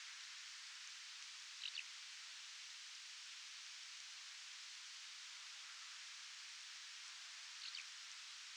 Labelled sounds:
Eurasian Skylark (Alauda arvensis)
- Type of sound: nocturnal flight call
- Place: Augan, Morbihan, Bretagne, France
- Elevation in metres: 90
- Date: 2020-08-24 03:00